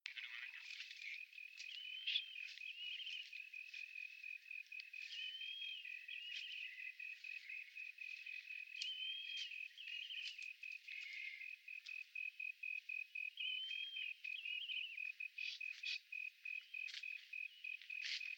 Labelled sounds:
Montane Nightjar (Caprimulgus poliocephalus)
- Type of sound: song
- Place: Mount Chitagal, Mozambique
- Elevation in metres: 1800
- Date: 2016-11-09 18:00
- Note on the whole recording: The first record of this species for Mozambique - see: Jones, S. E. I., G. A. Jamie, E. Sumbane, and M. Jocque. 2020. The avifauna, conservation and biogeography of the Njesi Highlands in northern Mozambique, with a review of the country’s Afromontane birdlife. Ostrich 91:45-56